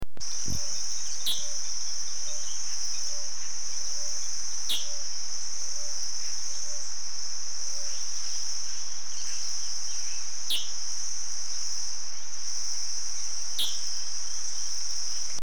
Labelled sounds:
Chalk-browed Mockingbird (Mimus saturninus)
- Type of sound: call
- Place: Reserva Ecológica de Guapiaçu, RJ, Brazil
- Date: 2006-10-10 9:10